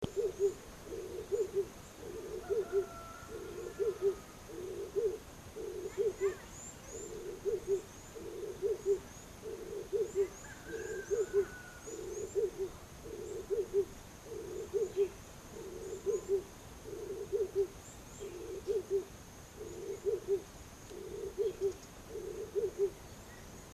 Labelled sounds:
Red-eyed Dove (Streptopelia semitorquata)
- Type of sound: song
- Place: Lazy J Ranch, Lusaka, Zambia
- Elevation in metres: 1311
- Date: 2012-06-23